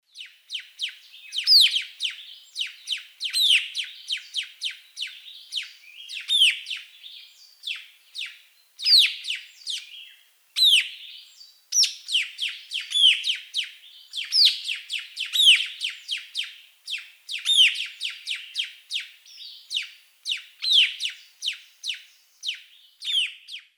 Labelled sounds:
White-capped Tanager (Sericossypha albocristata)
- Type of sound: call
- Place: Napo: 'Cabañas San Isidro', 1-2 km SW Cosanga, Ecuador
- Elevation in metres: 2050